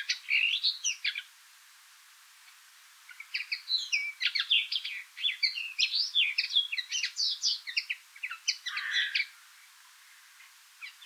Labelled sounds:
Common Linnet (Linaria cannabina)
- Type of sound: song